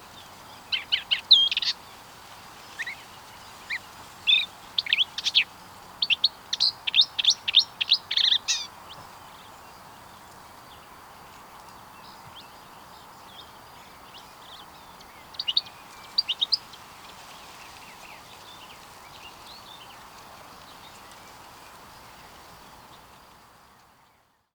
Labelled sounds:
Marsh Warbler (Acrocephalus palustris)
- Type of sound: song